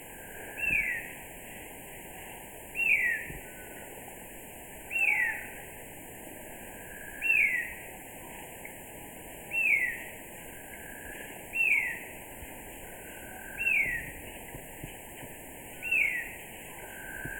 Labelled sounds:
White-chested Alethe (Chamaetylas fuelleborni)
- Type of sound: call